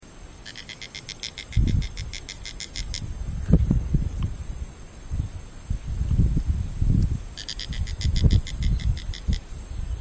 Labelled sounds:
Snail Kite (Rostrhamus sociabilis)
- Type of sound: call
- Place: Banhado do Maçarico region, Rio Grande, Rio Grande do Sul, Brazil
- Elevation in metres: 3
- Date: 2011-12-13 11:00
- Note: In bulrush marsh